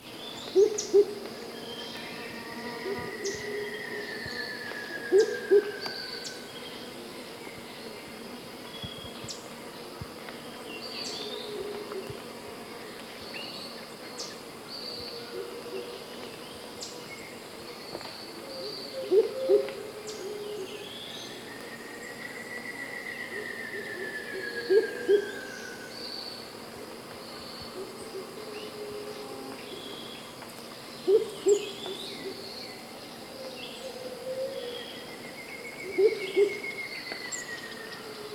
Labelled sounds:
Lesson's Motmot (Momotus lessonii)
- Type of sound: song
- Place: Raudales road, Chiapas, Mexico
- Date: 2003-04-14 08:15
- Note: ID certainty 100%. (Archiv. tape 167 side A track 6 seq. A)